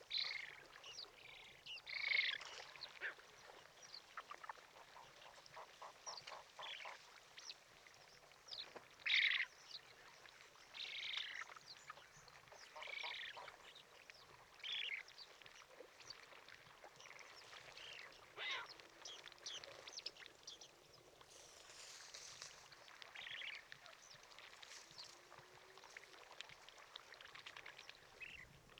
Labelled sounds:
Eurasian Spoonbill (Platalea leucorodia)
- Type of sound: call
- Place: Durgun, Khovd, Mongolia
- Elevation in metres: 1200
- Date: 2022-09-03 09:00